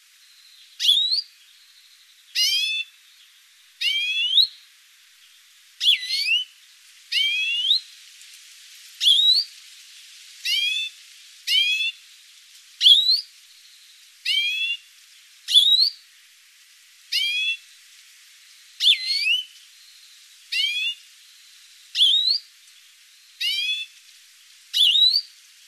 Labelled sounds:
European Greenfinch (Chloris chloris)